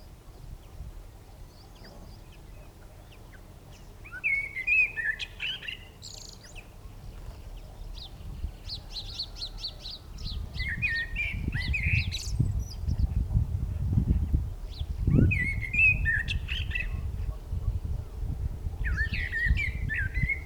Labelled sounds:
Common Blackbird (Turdus merula)
- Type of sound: song